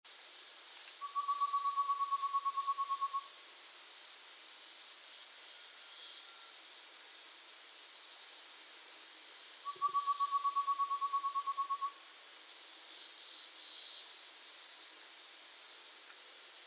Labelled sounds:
Amazonian Pygmy Owl (Glaucidium hardyi)
- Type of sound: song
- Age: adult
- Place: Chalalán Lodge, Parque Nacional Madidi, La Paz, Bolivia
- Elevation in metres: 360
- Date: 2023-11-02 05:16
- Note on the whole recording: not seen; interval shortened at 1:05, 3:22